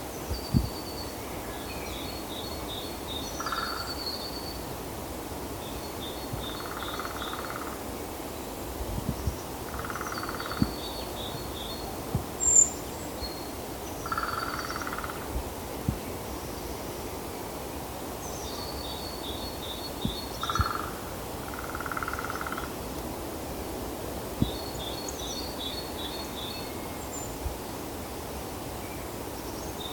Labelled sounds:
Lesser Spotted Woodpecker (Dryobates minor)
- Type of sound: drumming